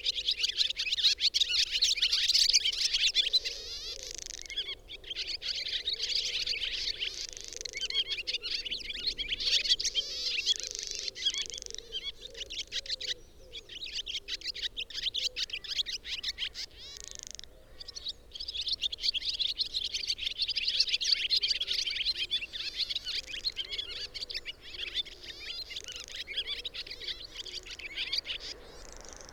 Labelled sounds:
Barn Swallow (Hirundo rustica)
- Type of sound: song